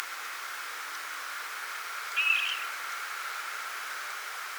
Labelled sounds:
Water Rail (Rallus aquaticus)
- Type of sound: nocturnal flight call
- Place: Bremerhaven, Bremen, Germany
- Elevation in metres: 10
- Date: 2023-03-20 03:30